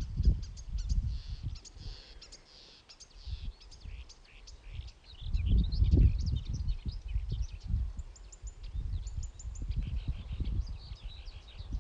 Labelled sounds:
Marsh Warbler (Acrocephalus palustris)
- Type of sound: song